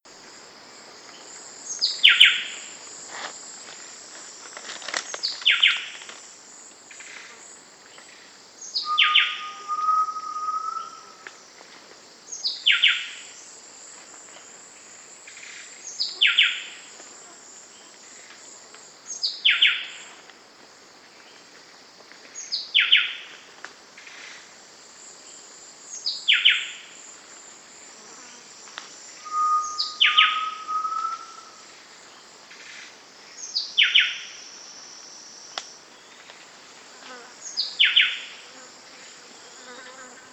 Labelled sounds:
Buff-breasted Wren (Cantorchilus leucotis)
- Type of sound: song
- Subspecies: peruanus
- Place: Sani lodge, Napo, Ecuador
- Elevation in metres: 220
- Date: 2012-11-27 12:00
- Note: Responded to playback but didn't come into view. In a wet part of terra firme forest not far from forest edge